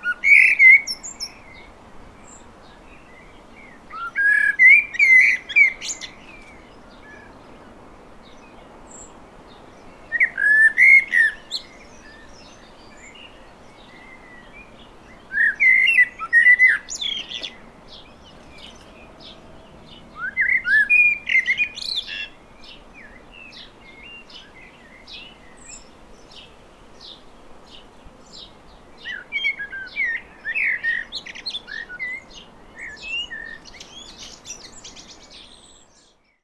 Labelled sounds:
Common Blackbird (Turdus merula)
- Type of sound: song